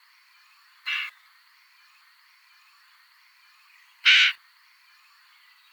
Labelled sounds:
Common Whitethroat (Curruca communis)
- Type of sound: alarm call
- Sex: male
- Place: Montieri, Provincia di Grosseto, Toscana, Italy
- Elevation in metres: 700
- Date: 2016-05-14 17:00